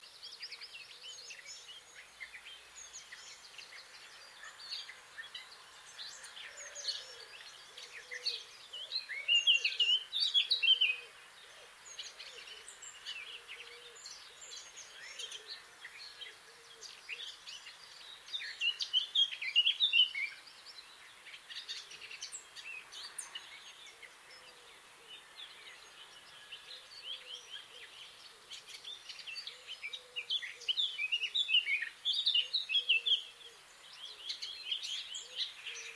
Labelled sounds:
Eurasian Blackcap (Sylvia atricapilla)
- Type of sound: song
- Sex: male
- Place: Poitiers, Vienne, Nouvelle-Aquitaine, France
- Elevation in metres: 100
- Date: 2020-03-21 08:00